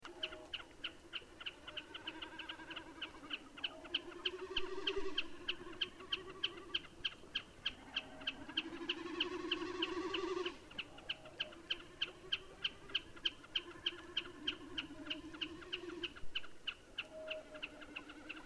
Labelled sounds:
Common Snipe (Gallinago gallinago)
- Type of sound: song
- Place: Ryholm, Västergötland, Sweden
- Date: 2007-04-29
- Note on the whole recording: Song in flight and ground